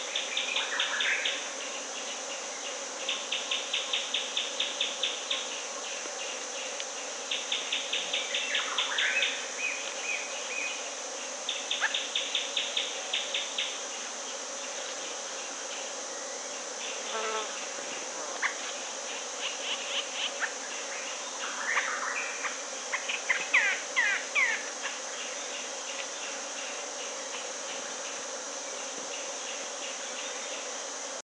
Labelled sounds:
Grey-olive Greenbul (Phyllastrephus cerviniventris)
- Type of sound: song